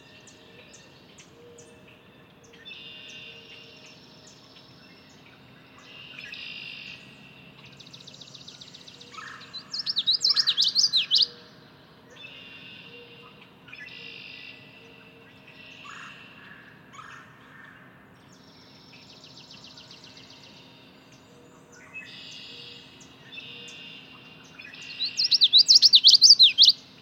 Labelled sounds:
Common Yellowthroat (Geothlypis trichas)
- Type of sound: song